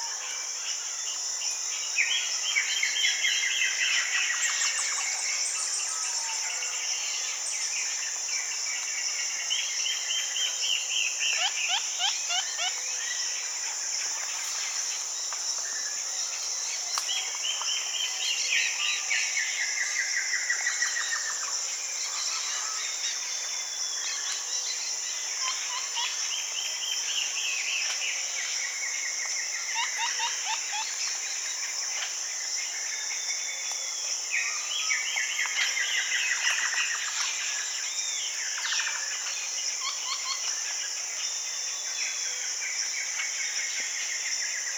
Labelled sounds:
Rufous Twistwing (Cnipodectes superrufus)
- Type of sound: call